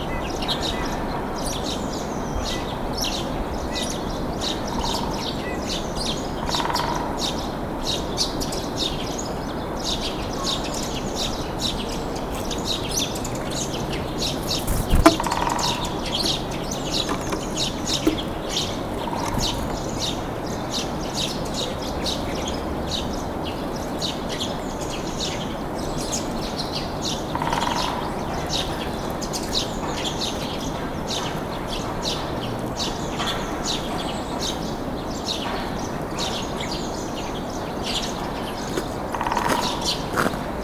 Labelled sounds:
Eurasian Tree Sparrow (Passer montanus)